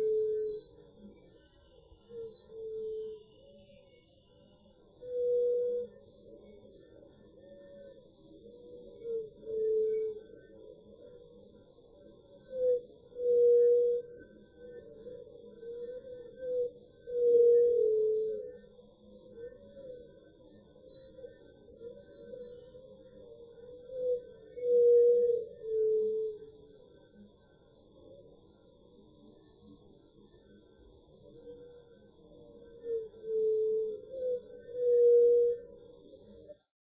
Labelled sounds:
White-tipped Dove (Leptotila verreauxi)
- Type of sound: song